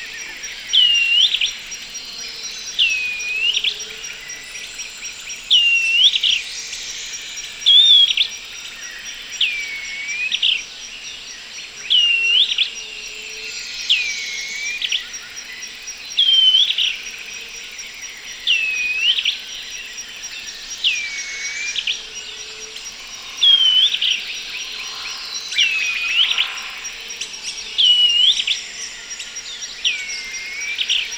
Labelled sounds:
Flammulated Flycatcher (Ramphotrigon flammulatum)
- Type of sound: dawn song